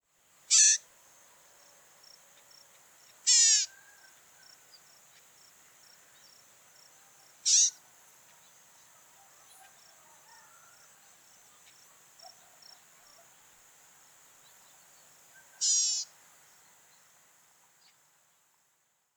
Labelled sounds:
Golden-headed Cisticola (Cisticola exilis)
- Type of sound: call
- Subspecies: equicaudatus
- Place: Paksan wetlands, Bolikhamsai, Laos
- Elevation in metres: 150
- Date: 2024-01-07 06:30